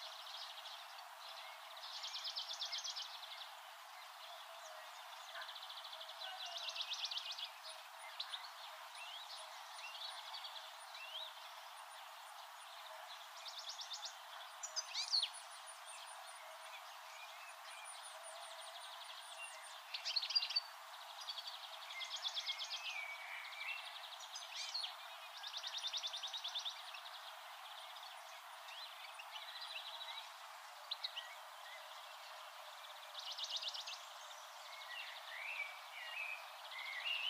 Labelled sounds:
Western Bonelli's Warbler (Phylloscopus bonelli)